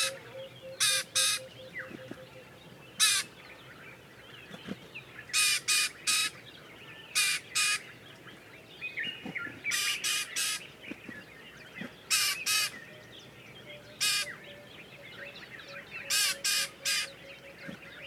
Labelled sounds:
Rattling Cisticola (Cisticola chiniana)
- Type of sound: call